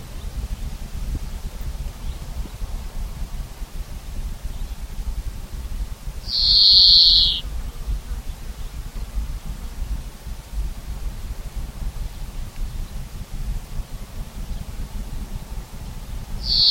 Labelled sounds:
European Greenfinch (Chloris chloris)
- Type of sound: call